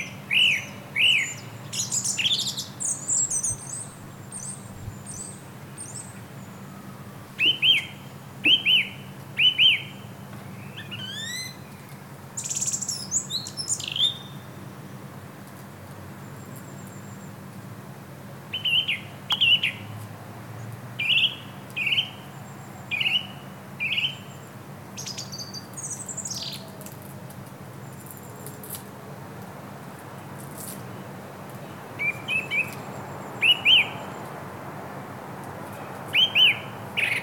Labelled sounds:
Song Thrush (Turdus philomelos)
- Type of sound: song